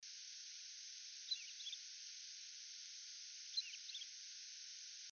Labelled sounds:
Woodlark (Lullula arborea)
- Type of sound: flight call
- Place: Lommel, Limburg, Vlaanderen, Belgium
- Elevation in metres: 10
- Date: 2018-09-05 09:50